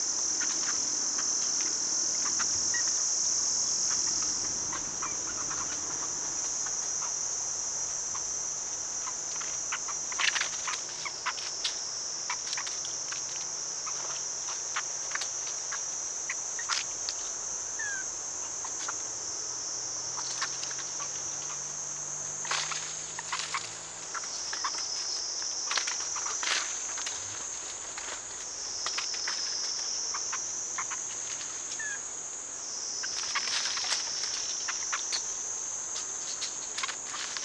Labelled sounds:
Hoary-throated Barwing (Actinodura nipalensis)